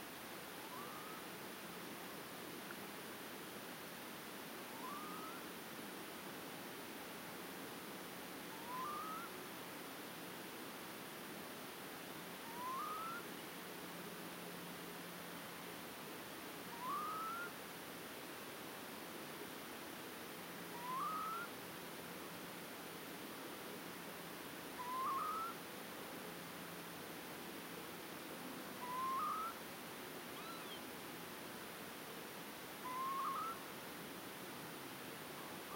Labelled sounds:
Little Owl (Athene noctua)
- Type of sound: call
- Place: Tierra de Trujillo (near La Aldea del Obispo), Cáceres, Extremadura, Spain
- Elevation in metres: 400
- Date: 2019-01-12 7:41